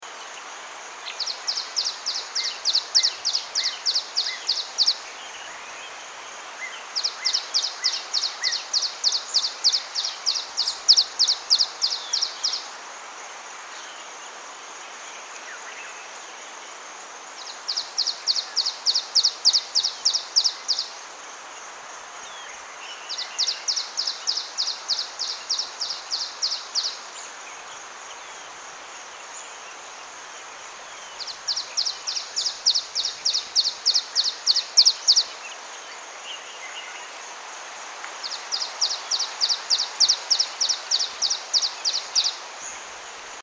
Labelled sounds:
Chapin's Apalis (Apalis chapini)
- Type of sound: song
- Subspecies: strausae
- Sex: male
- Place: Malawi - Luwawa Forest Lodge area, Mzimba, Northern Region, Malawi
- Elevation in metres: 1600
- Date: 2015-11-28 16:03